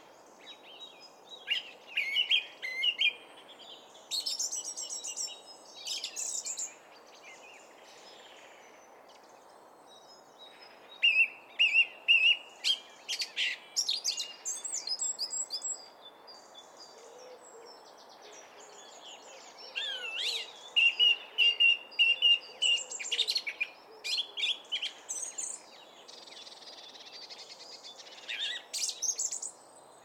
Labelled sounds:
Song Thrush (Turdus philomelos)
- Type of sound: song